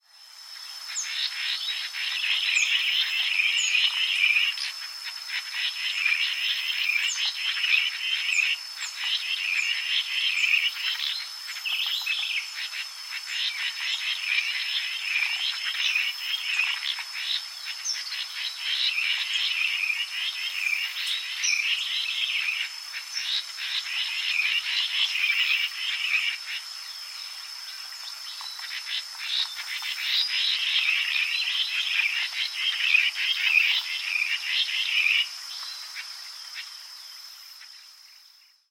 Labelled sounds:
Cape Batis (Batis capensis)
- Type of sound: call
- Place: Seafield (near Port Alfred), Western District, Eastern Cape, South Africa
- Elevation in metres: 50
- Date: 2016-12-02 07:03